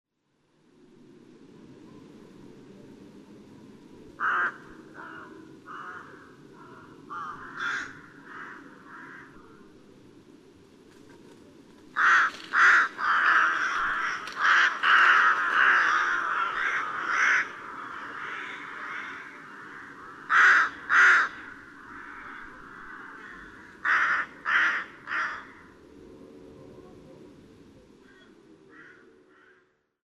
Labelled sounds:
Rook (Corvus frugilegus)
- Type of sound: call
- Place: Dojlidy Ponds, Białystok, Podlaskie Voivodeship, Poland
- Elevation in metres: 140
- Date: 2016-09-16 19:00
- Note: habitat: urban park behaviour: birds gathering for night rest